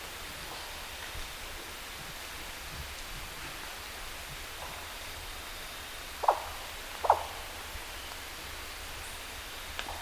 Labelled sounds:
Cinnabar Boobook (Ninox ios)
- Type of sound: call